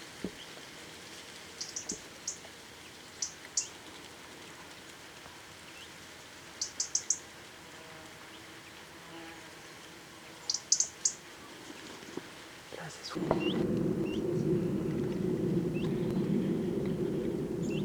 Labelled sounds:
Common Redstart (Phoenicurus phoenicurus)